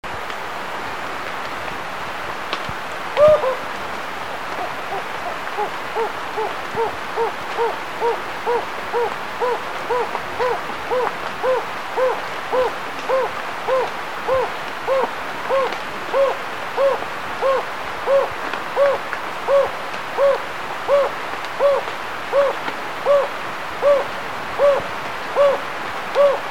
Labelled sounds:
Jocotoco Antpitta (Grallaria ridgelyi)
- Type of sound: song
- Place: Hito Jesus, Cordillera del Condor, Cajamarca, Peru
- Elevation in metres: 2300
- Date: 2006-05-02
- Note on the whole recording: first evidence for a population in Peru